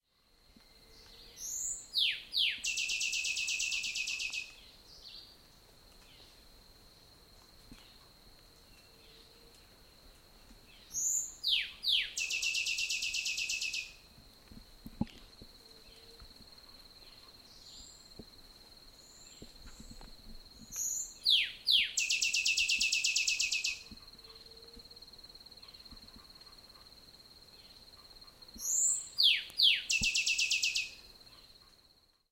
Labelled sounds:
Green-backed Sparrow (Arremonops chloronotus)
- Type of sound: song
- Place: Tayasul, San Miguel, Flores, Petén Department, Guatemala
- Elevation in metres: 110
- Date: 2018-08-02 08:00
- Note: Natural song given by bird obscured in dense secondary forest along trail to beach. Not seen to sing but flew across on playback after recording made. Short section cut out to remove distracting background noise